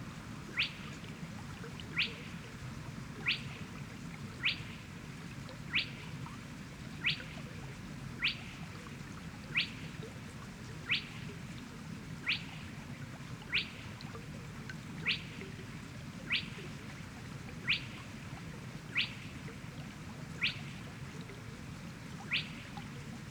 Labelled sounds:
Spotted Crake (Porzana porzana)
- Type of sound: song